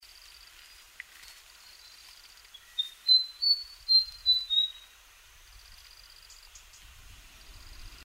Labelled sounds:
White-throated Fantail (Rhipidura albicollis)
- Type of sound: song
- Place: En route Bomdila, India
- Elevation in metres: 1700
- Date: 2017-04-25 11:30